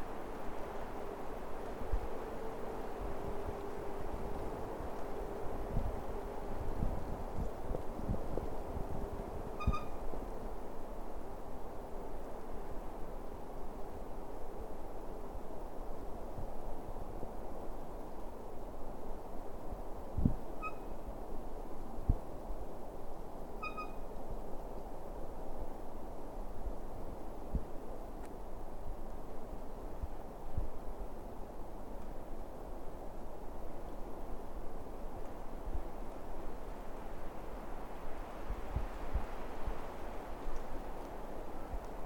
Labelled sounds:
Eurasian Pygmy Owl (Glaucidium passerinum)
- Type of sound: song
- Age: adult
- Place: Sollentuna, Sollentuna, Stockholms län, Sweden
- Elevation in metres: 40
- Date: 2024-01-15 17:00